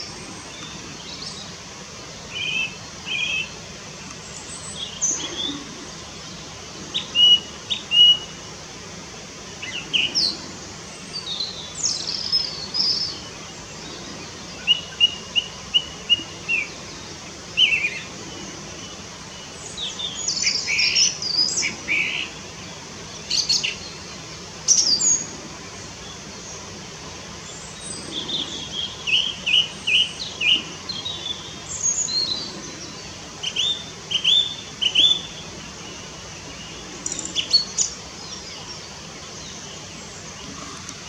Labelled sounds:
Song Thrush (Turdus philomelos)
- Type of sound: song
- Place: Montaña Central (near Mieres), Asturias, Principado de Asturias, Spain
- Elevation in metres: 200
- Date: 2016-02-21 10:30
- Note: Zorzal común Fuente: Galería de Flora, Fauna y Paisajes